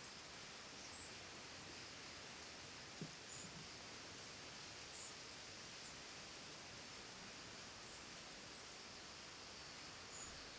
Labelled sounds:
Mediterranean Flycatcher (Muscicapa tyrrhenica)
- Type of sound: call